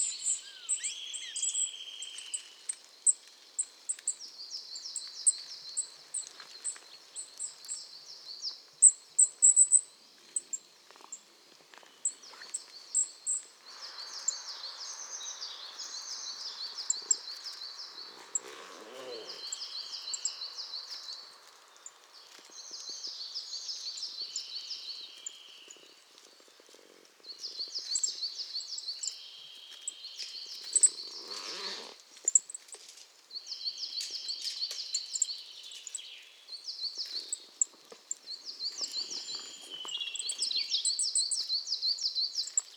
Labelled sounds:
Common Firecrest (Regulus ignicapilla)